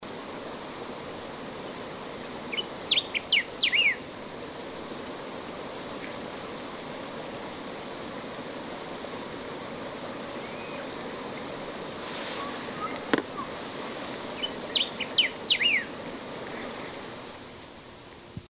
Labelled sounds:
Golden-billed Saltator (Saltator aurantiirostris)
- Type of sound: song
- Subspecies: hellmayri
- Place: Cochabamba: Tiraque, Bolivia
- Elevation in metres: 3500
- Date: 1984-01-10